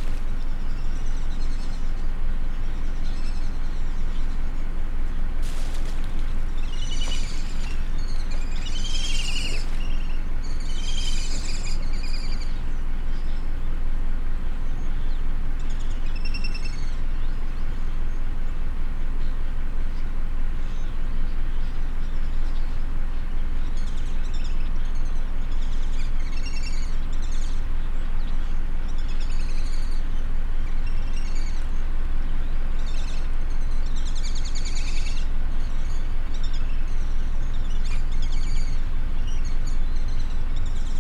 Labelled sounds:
Black-bellied Whistling Duck (Dendrocygna autumnalis)
- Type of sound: call